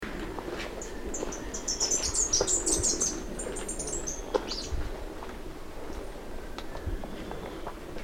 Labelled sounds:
Three-striped Warbler (Basileuterus tristriatus)
- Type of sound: song
- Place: Recinto 23 de Junio, Pichincha, Ecuador
- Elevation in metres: 1100
- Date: 2014-07-04 07:30